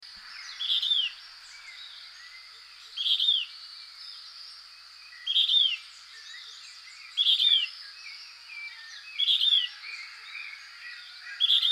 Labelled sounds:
Yellow-bellied Elaenia (Elaenia flavogaster)
- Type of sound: song
- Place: Puntarenas, Costa Rica
- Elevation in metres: 1400
- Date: 2013-05-29 04:50